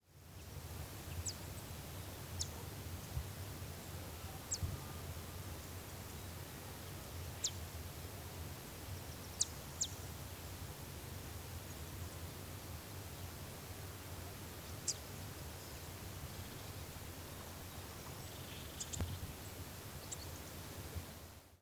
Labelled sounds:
Zitting Cisticola (Cisticola juncidis)
- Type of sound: call
- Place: Alvega e Concavada (near Concavada), Abrantes, Santarém, Portugal
- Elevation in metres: 70
- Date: 2021-01-29 12:00